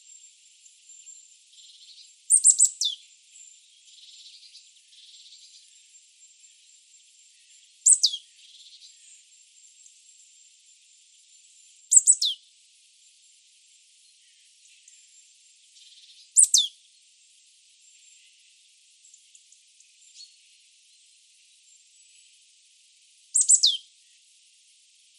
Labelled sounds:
Marsh Tit (Poecile palustris)
- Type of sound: call